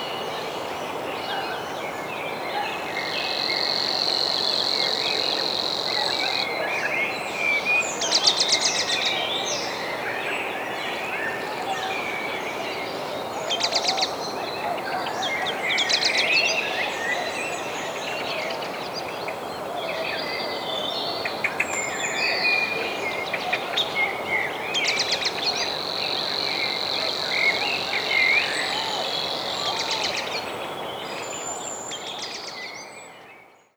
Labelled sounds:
Savi's Warbler (Locustella luscinioides)
- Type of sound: song